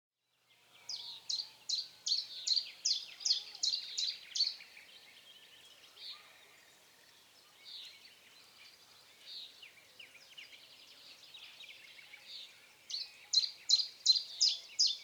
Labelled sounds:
Common Chiffchaff (Phylloscopus collybita)
- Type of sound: song
- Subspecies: menzbieri
- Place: Darkesh, Maneh Va Samalqan, North Khorasan Province, Iran
- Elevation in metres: 1400
- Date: 2022-04-30 06:45